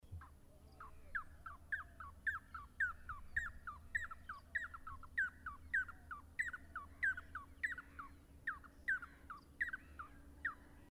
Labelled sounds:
Yellow-breasted Barbet (Trachyphonus margaritatus)
- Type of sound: song
- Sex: male
- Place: Douda, Djibouti
- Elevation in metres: 10
- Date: 2015-12-14 08:30
- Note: - male alone, singing after a chorus from another group in the vicinity